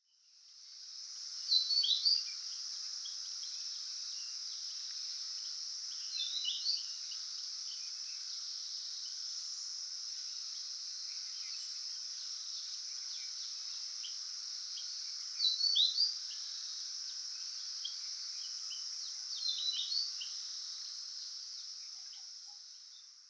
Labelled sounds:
Grey-headed Canary-flycatcher (Culicicapa ceylonensis)
- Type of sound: song
- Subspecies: calochrysea
- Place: Gokarna Forest Resort, Kathmandu, Nepal
- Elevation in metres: 1400
- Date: 2023-10-08 07:00